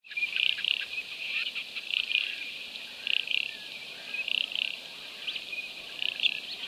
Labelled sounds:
Puna Teal (Spatula puna)
- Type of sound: call
- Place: Conococha lake, Ancash, Peru
- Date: 2008-07-27 07:30
- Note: ID certainty 100%. (Archiv. tape 532 side A track 171 seq. A)